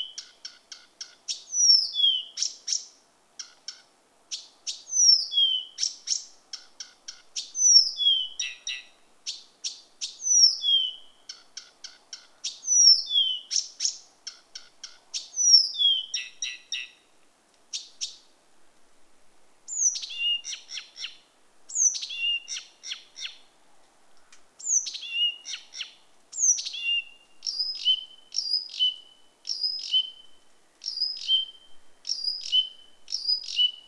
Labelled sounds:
Blyth's Reed Warbler (Acrocephalus dumetorum)